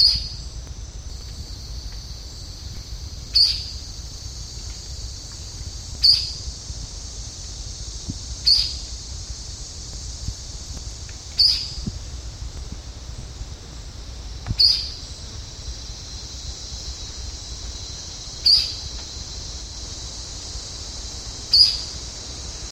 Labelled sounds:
Plain-brown Woodcreeper (Dendrocincla fuliginosa)
- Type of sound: call